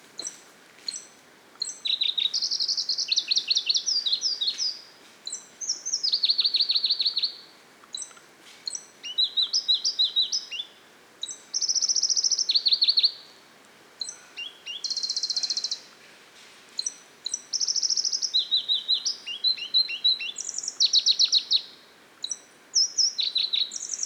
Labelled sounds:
Pallas's Leaf Warbler (Phylloscopus proregulus)
- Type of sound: song
- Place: Murino, Slyudyansky District, Irkutskaya oblast', Russian Federation
- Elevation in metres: 460
- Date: 2019-06-19 14:00